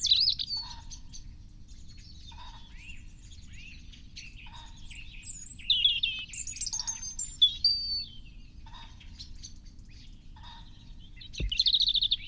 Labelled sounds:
European Robin (Erithacus rubecula)
- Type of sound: song